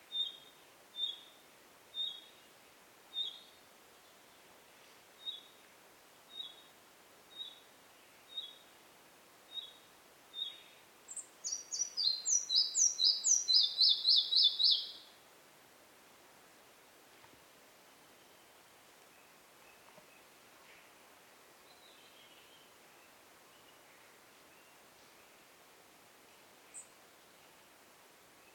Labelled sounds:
Red-breasted Flycatcher (Ficedula parva)
- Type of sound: song